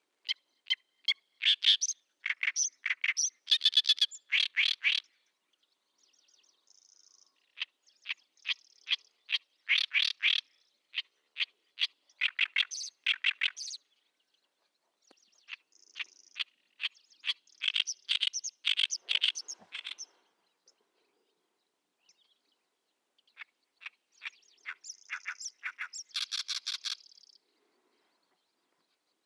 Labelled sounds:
Oriental Reed Warbler (Acrocephalus orientalis)